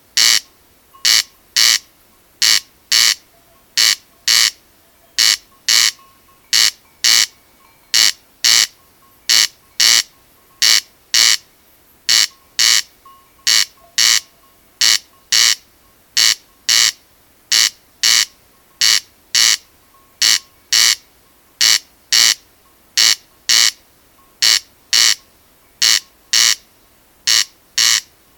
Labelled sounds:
Corn Crake (Crex crex)
- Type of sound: song